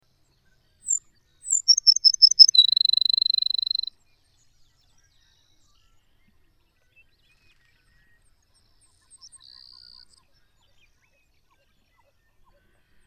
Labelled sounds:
Baird's Sparrow (Centronyx bairdii)
- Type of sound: song
- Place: Lostwood National Wildlife Refuge, Burke Co., North Dakota, United States
- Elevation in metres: 700
- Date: 2012-06-08 05:20
- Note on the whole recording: response to playback from the same bird as XC103474